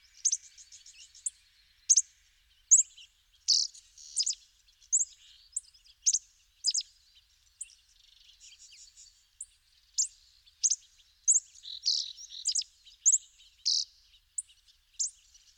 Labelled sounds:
Botteri's Sparrow (Peucaea botterii)
- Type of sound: song
- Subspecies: botterii
- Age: adult
- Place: Parque Ecológico de Xochimilco, Mexico
- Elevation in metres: 2200
- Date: 2020-09-10 09:30
- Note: wildtronics mono amplified Tascam Dr05 audacity normalized -10db aufilter for low noise reduction